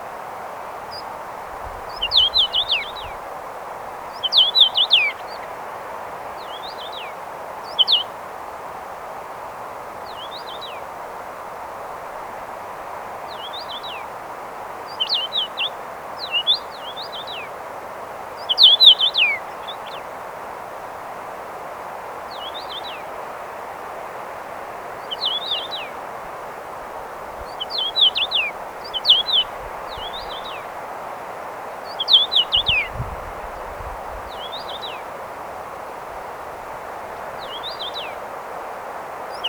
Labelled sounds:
Common Rosefinch (Carpodacus erythrinus)
- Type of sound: song